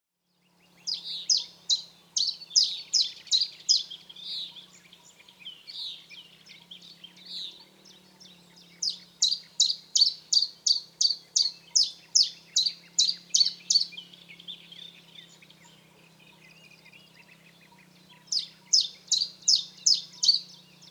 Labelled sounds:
Common Chiffchaff (Phylloscopus collybita)
- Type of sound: song
- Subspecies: menzbieri
- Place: Darkesh, Maneh Va Samalqan, North Khorasan Province, Iran
- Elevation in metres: 1400
- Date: 2022-04-30 07:15